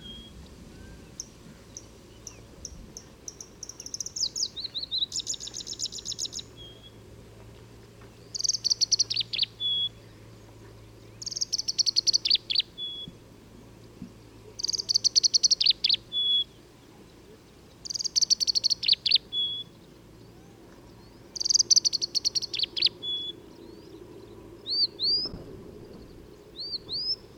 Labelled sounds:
Singing Bush Lark (Mirafra cantillans)